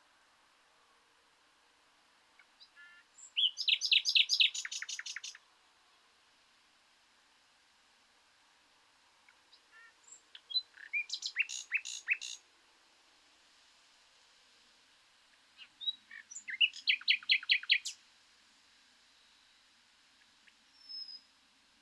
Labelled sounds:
Common Nightingale (Luscinia megarhynchos)
- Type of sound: song